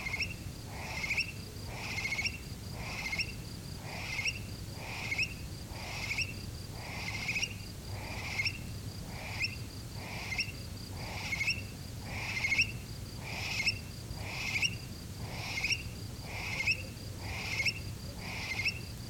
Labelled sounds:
Eurasian Stone-curlew (Burhinus oedicnemus)
- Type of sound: song